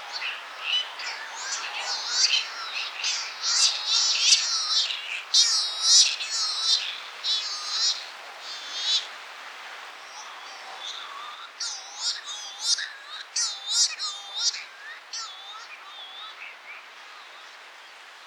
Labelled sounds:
Scopoli's Shearwater (Calonectris diomedea)